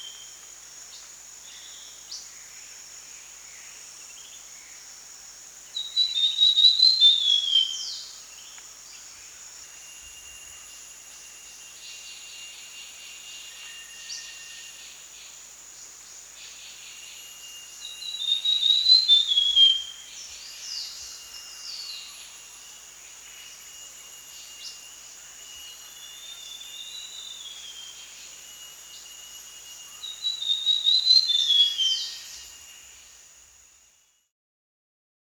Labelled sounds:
Brown Fulvetta (Alcippe brunneicauda)
- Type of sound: song